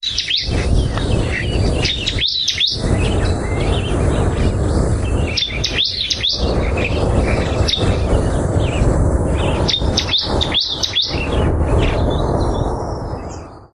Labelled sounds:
Bar-winged Prinia (Prinia familiaris)
- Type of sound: song
- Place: Muara Angke, Jakarta, West Java, Indonesia
- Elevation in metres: 0
- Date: 2012-06-13 08:00